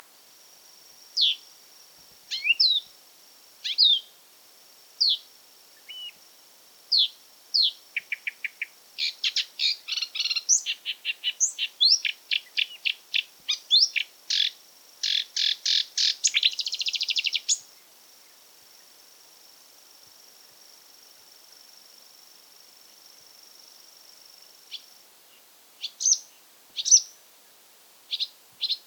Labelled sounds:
Marsh Warbler (Acrocephalus palustris)
- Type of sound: song
- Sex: male, uncertain
- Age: adult
- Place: Spøttrup, Skive Municipality, Central Denmark Region, Denmark
- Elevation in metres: 0
- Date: 2021-06-10 01:22
- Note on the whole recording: Found this warbler with a birding buddy last night. Initial thought was Acrocephalus palustris but after listening to it for a while, we started to doubt the identification, though we came up short on probable alternatives. So, we hope someone in here can help settle if it is indeed an A. palustris or if we have something - for the area - more interesting. The bird was perched about 1 m. off the ground in the middle of a willow bush in the side of a gravel road through wetlands dominated by tall grasses interspersed with reeds and willow bushes. The recording is uncut. High-Pass Filtering @1000 Hz was added to mitigate wind, traffic and equipment handling noise. Slight noise reduction was added, as well